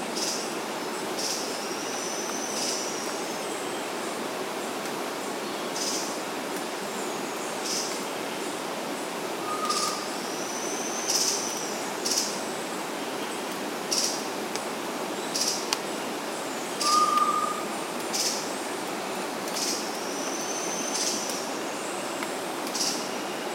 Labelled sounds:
Sharp-tailed Streamcreeper (Lochmias nematura)